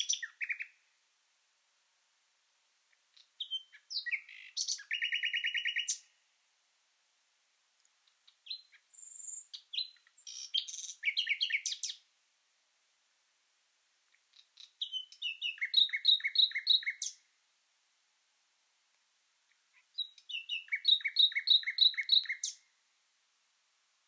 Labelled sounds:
Common Nightingale (Luscinia megarhynchos)
- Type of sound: song